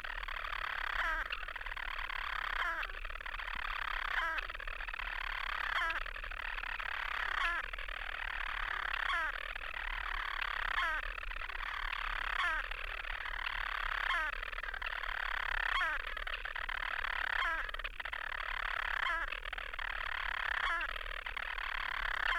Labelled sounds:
European Storm Petrel (Hydrobates pelagicus)
- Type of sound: song